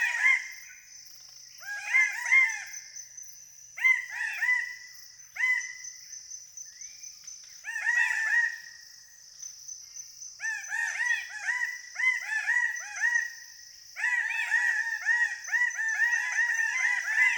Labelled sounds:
Red Bird-of-paradise (Paradisaea rubra)
- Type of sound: song